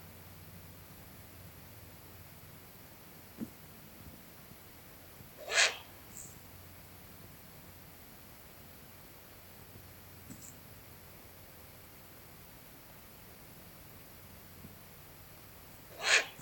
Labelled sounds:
Ural Owl (Strix uralensis)
- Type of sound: call